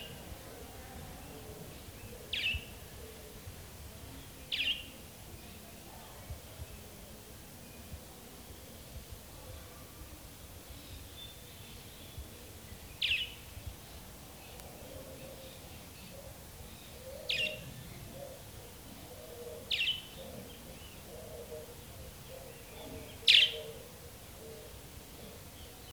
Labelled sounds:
Southern Martin (Progne elegans)
- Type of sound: call